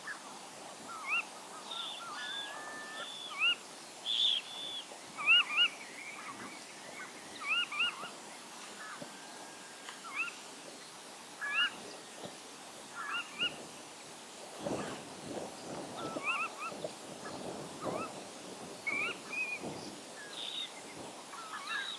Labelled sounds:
Red Knot (Calidris canutus)
- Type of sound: call, flight call, migrating birds flying over
- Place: Metropolitana de Huelva (near Huelva), Huelva, Andalucía, Spain
- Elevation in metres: 0
- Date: 2018-05-05 09:00